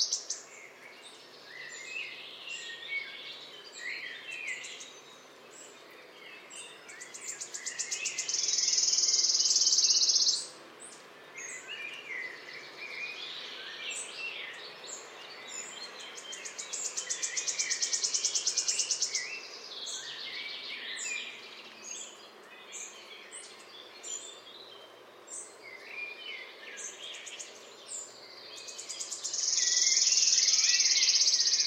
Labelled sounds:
Wood Warbler (Phylloscopus sibilatrix)
- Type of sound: song